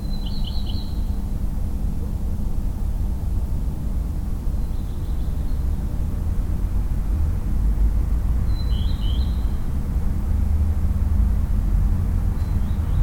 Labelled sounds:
Common Redstart (Phoenicurus phoenicurus)
- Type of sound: song